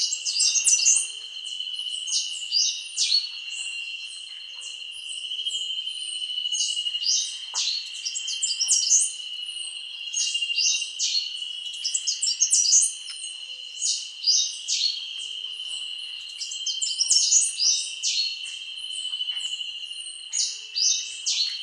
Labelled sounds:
White-lored Warbler (Myiothlypis conspicillata)
- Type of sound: song